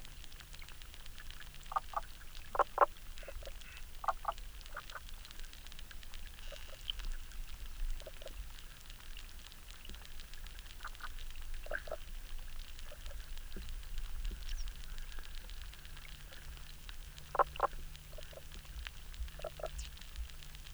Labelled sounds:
Common Spadefoot (Pelobates fuscus)
- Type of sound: advertisement call